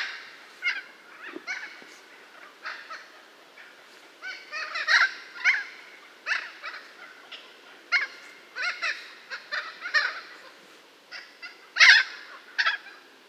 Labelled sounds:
Thick-billed Parrot (Rhynchopsitta pachyrhyncha)
- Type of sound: call